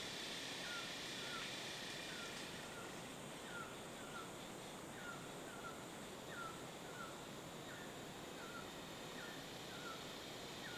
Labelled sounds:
Yellow-throated Toucan (Ramphastos ambiguus)
- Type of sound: song